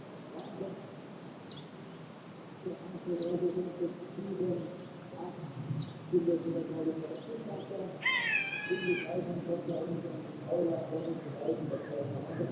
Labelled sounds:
Common Buzzard (Buteo buteo)
- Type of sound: begging call